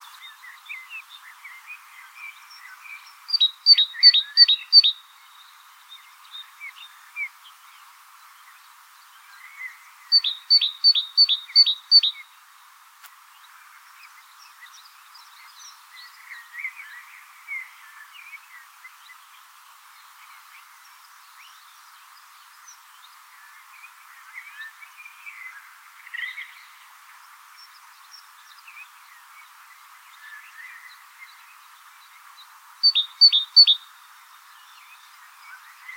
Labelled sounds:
Great Tit (Parus major)
- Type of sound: song
- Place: Augsburg, Siebentischwald, near Preßmarsches Gut, Germany
- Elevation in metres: 500
- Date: 2016-04-19 08:30